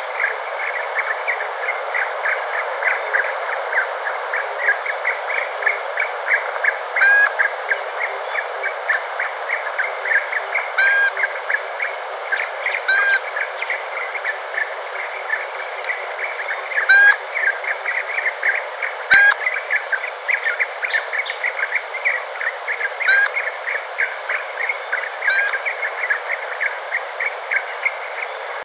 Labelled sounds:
Grey-backed Camaroptera (Camaroptera brevicaudata)
- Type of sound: call